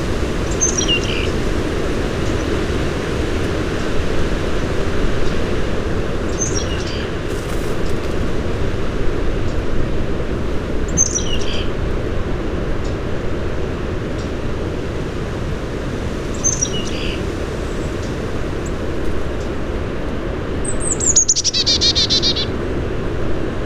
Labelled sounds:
Carolina Chickadee (Poecile carolinensis)